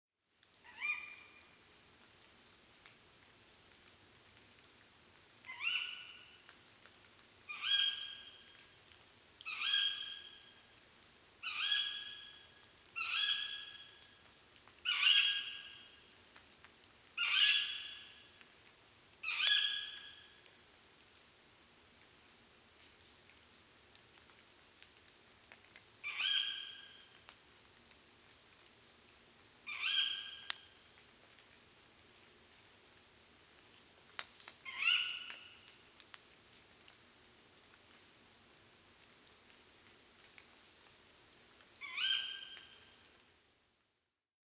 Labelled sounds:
Tawny Owl (Strix aluco)
- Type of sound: call
- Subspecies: willkonskii
- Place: Ziarat, Golestan Province, Iran
- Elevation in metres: 1200
- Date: 2022-04-27 05:10